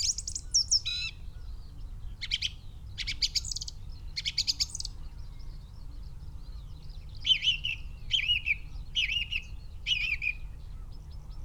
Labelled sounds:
Song Thrush (Turdus philomelos)
- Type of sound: song